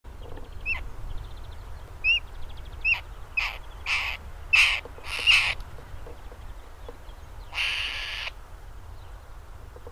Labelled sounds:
Black-winged Kite (Elanus caeruleus)
- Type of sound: call, flight call
- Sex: female, male
- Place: espartinas, sevilla, andalucía, Spain
- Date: 2017-03-14